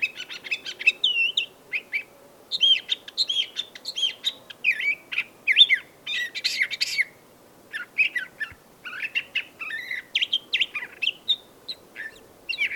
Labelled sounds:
Crissal Thrasher (Toxostoma crissale)
- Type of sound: song